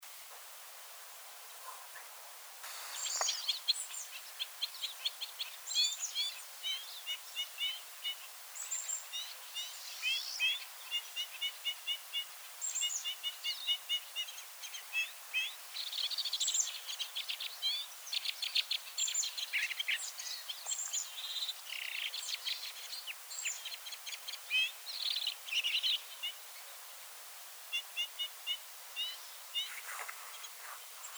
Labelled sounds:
Two-barred Crossbill (Loxia leucoptera)
- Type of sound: song
- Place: Tourbières de Saint-Just-de-Bretenières, Montmagny, Québec, Canada
- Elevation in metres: 150
- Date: 2012-02-04 12:24
- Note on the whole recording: One juvenile calling from the top of a Black Spruce tree in the first part, then flying (1:15) and perching much closer in a young White Birch tree